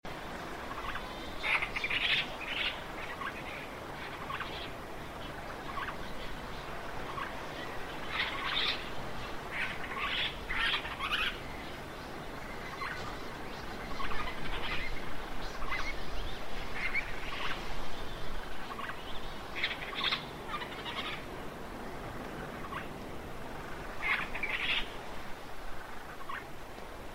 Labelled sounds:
Band-rumped Storm Petrel (Hydrobates castro)
- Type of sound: call
- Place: Selvagem Grande, Ilhas Selvagens, Portugal
- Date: 2005-07-08
- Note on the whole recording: The most frequent call, which resembles the sound of rubbing a wet finger against a window glass. A few Little Sheawaters heard in background